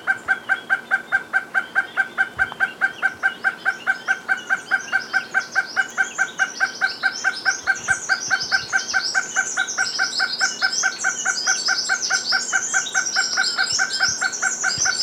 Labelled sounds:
Utcubamba Tapaculo (Scytalopus intermedius)
- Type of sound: song